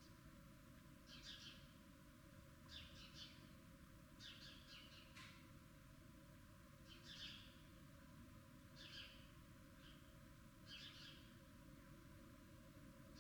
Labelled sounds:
House Sparrow (Passer domesticus)